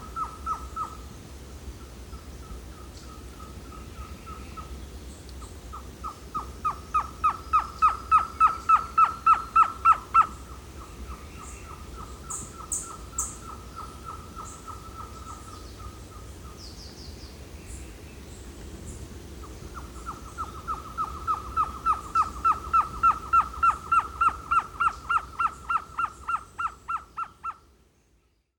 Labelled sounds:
Surucua Trogon (Trogon surrucura)
- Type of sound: song